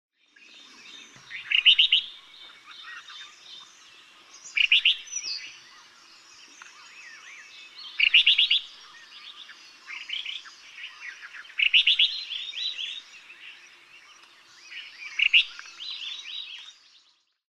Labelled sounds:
Crested Finchbill (Spizixos canifrons)
- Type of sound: call
- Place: Shilong - Cherrapunjee rd, Meghalaya, India
- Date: 2018-03-27 06:00